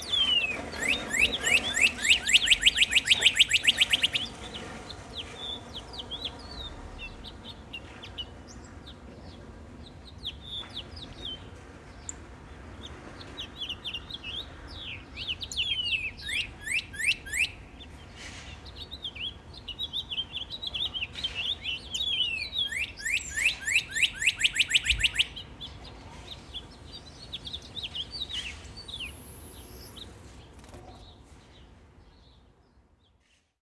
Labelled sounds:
Northern Cardinal (Cardinalis cardinalis)
- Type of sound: song